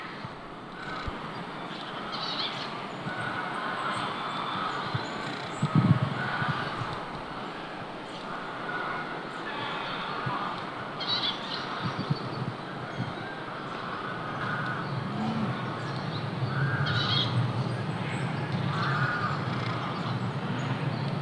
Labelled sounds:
Icterine Warbler (Hippolais icterina)
- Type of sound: begging call, call
- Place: Sjötuna Tåkern, Mjölby Municipality, Östergötlands län, Sweden
- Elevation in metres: 100
- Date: 2021-08-20 11:00
- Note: "Tcheip" call from juv